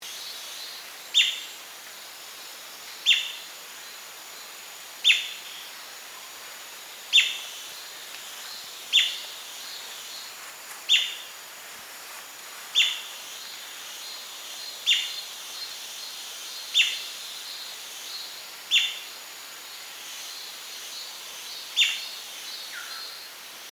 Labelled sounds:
White-crested Spadebill (Platyrinchus platyrhynchos)
- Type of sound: call
- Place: Cristalino Jungle Lodge, Alta Floresta, Mato Grosso, Brazil
- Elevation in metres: 260
- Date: 2018-08-10 08:30
- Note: About 40ft away in terra firme forest